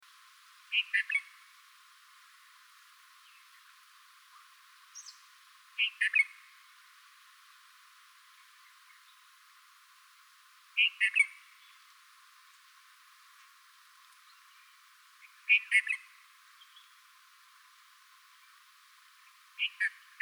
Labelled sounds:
Red-vented Bulbul (Pycnonotus cafer)
- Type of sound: call, song
- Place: Aldona, North Goa, Goa, India
- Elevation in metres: 0
- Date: 2012-09-12 18:33